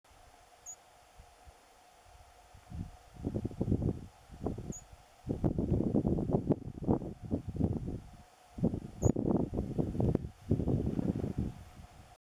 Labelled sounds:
Buffy Helmetcrest (Oxypogon stuebelii)
- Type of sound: call
- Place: Murillo, Tolima, Colombia
- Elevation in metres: 4000
- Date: 2014-03-19 11:00